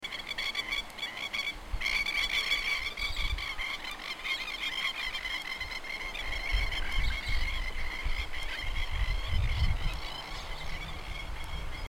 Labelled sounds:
Masked Lapwing (Vanellus miles)
- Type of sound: alarm call
- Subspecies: novaehollandiae
- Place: Maffra, Victoria, Australia
- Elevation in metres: 20
- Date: 2016-06-07 08:00